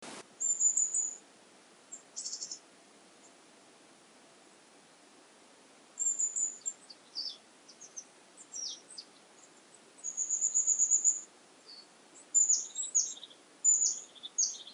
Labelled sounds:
European Crested Tit (Lophophanes cristatus)
- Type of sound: call
- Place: Siebentischwald, Augsburg, Bavarian Swabia, Bavaria, Germany
- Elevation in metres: 500
- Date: 2017-11-07 13:30